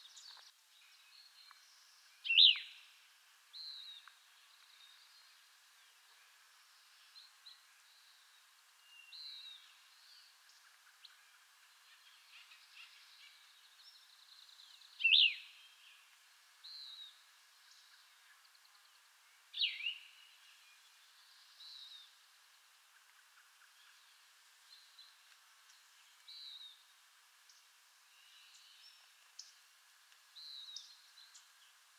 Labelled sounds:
Plumbeous Vireo (Vireo plumbeus)
- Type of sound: song